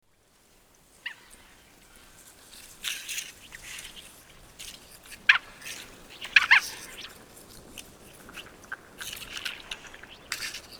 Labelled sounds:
Mandarin Duck (Aix galericulata)
- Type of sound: call, display
- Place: Myogi-ko Reservoir, Gunma Prefecture, Japan
- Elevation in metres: 420
- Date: 2013-12-17 07:00
- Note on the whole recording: natural vocalization; various calls during display from some of a flock of 30 birds on a large, steep-sided reservoir in a forested valley. Near the beginning of the cut there are a bunch of weird scraping sounds made by the birds, but I'm not sure if they are male or female noises. Lots of quiet, wheezy and whistle calls throughout the cut, best near the end